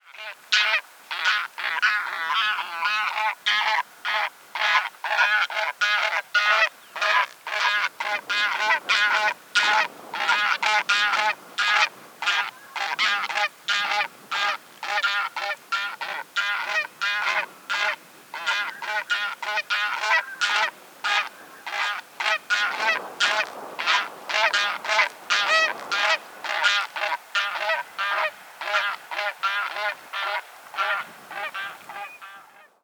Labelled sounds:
Taiga Bean Goose (Anser fabalis)
- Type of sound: flight call, song
- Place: Säippäsuo, Utajärvi, Pohjois-Pohjanmaa, Finland
- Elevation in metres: 130
- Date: 2022-05-25 05:45